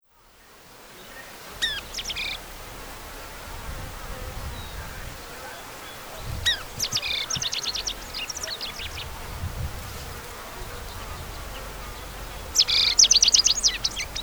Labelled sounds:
Rufous-crowned Sparrow (Aimophila ruficeps)
- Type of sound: song, subsong
- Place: Antioch, Contra Costa County, California, United States
- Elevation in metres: 220
- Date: 2018-04-04 13:00